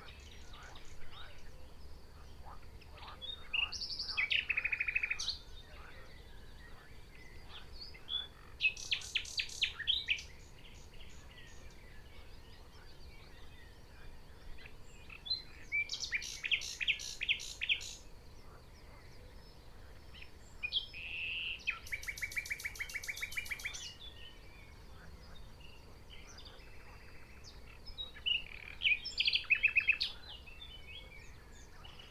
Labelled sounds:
Common Nightingale (Luscinia megarhynchos)
- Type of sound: song